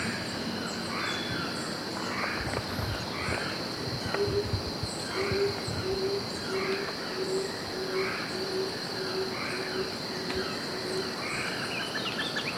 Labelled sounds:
Gilded Barbet (Capito auratus)
- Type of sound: song
- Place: Sumaco road, Napo, Ecuador
- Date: 2006-02-15 08:15
- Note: ID certainty 100%. (Archiv. tape 192 side A track 9 seq. A)